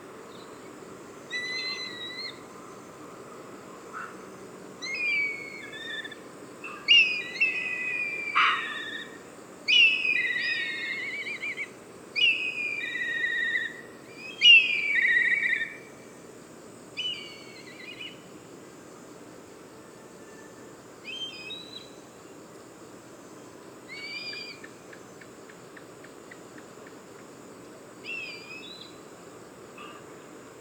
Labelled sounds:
Black Kite (Milvus migrans)
- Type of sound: call
- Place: Jinshan District, Taiwan
- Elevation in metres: 10
- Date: 2021-04-12 18:00